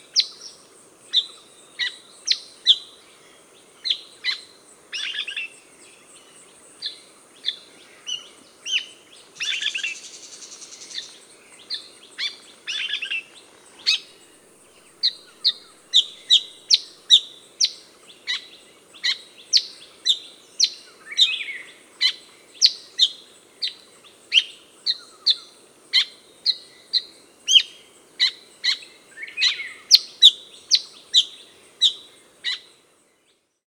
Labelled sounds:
Black Bulbul (Hypsipetes leucocephalus)
- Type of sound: song